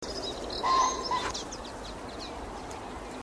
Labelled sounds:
Common Pheasant (Phasianus colchicus)
- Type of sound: song
- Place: Margem do Rio Minho, Vila Nova de Cerveira, Viana do Castelo, Portugal
- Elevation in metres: 20
- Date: 2018-04-21 09:11